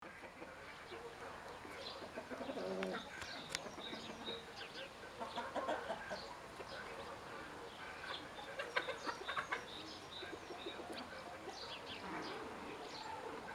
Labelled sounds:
Eurasian Tree Sparrow (Passer montanus)
- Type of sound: song
- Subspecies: montanus
- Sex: male
- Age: adult
- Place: Toky, Pidvolochys'kyi district, Ternopil's'ka oblast, Ukraine
- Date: 2022-05-16 18:48